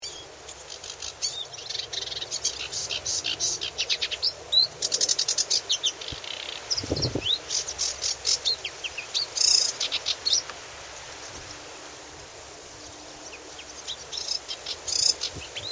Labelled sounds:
Sedge Warbler (Acrocephalus schoenobaenus)
- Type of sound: song
- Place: La Teste-de-Buch, Gironde, Aquitaine, France
- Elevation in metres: 0
- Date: 2013-04-19 17:00